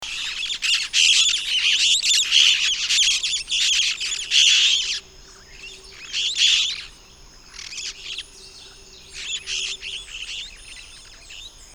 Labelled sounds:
White-crowned Parrot (Pionus senilis)
- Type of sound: call
- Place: La Selva, Sarapiqui, Heredia, Costa Rica
- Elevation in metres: 400
- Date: 2011-02-10 06:20
- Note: calls from a flock of 10 or so birds flying overhead